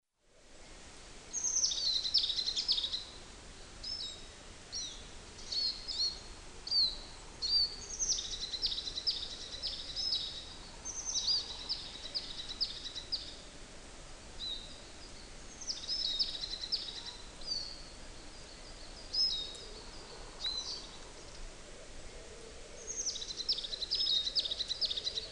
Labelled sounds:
European Crested Tit (Lophophanes cristatus)
- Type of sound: song
- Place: Södra Flänningen, N of Östervåla, Uppland, Sweden
- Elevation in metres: 70
- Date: 2013-04-14 06:00